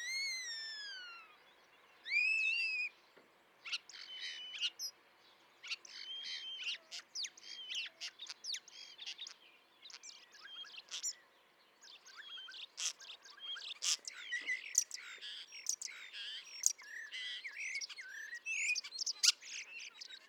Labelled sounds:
Common Starling (Sturnus vulgaris)
- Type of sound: song